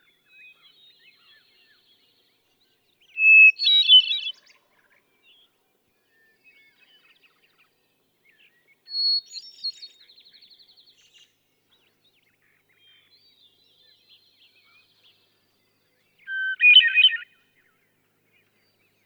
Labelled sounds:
Hermit Thrush (Catharus guttatus)
- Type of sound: song